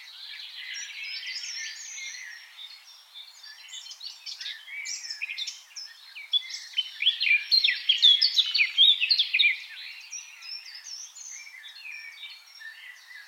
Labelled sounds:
Eurasian Blackcap (Sylvia atricapilla)
- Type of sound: song